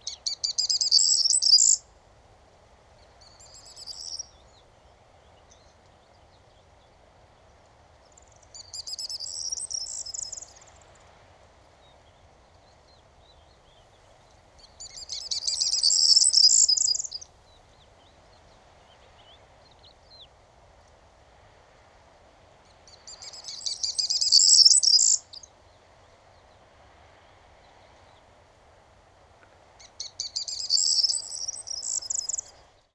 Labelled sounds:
Corn Bunting (Emberiza calandra)
- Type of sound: song